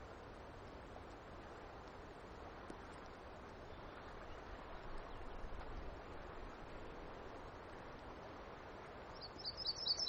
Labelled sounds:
Myrtle Warbler (Setophaga coronata)
- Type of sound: song
- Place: Narvak Lake North, Alaska, United States
- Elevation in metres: 186
- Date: 2014-06-12
- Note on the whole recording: On a steep, rocky slope about 2.4 kilometers south of the apex of Narvak Lake. The site was located about 40 meters from the western shoreline. Viereck Class I.C.3.a Mixed Spruce - Paper Birch Woodland